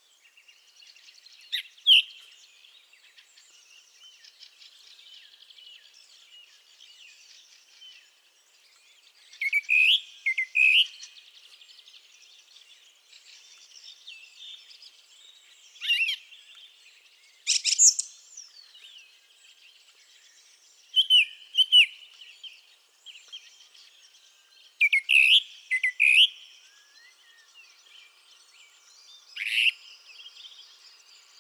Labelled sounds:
Song Thrush (Turdus philomelos)
- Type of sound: song